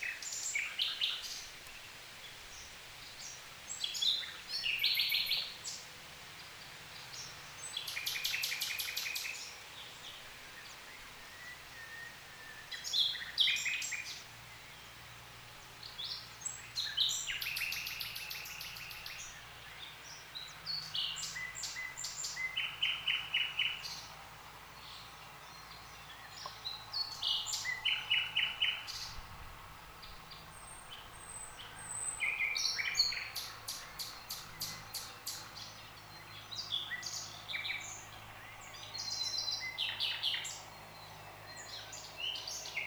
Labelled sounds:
Common Nightingale (Luscinia megarhynchos)
- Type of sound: song